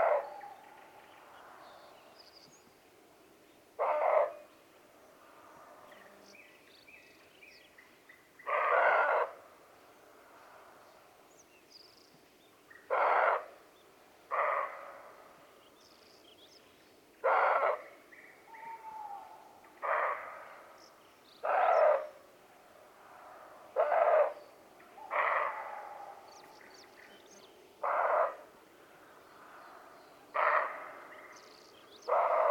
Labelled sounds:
Tawny Owl (Strix aluco)